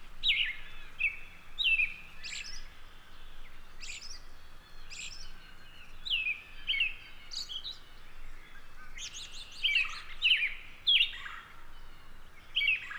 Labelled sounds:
American Robin (Turdus migratorius)
- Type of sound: song
- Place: Upper Moreland Township (near Bryn Athyn), Montgomery County, Pennsylvania, United States
- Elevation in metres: 80
- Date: 2012-04-07 07:55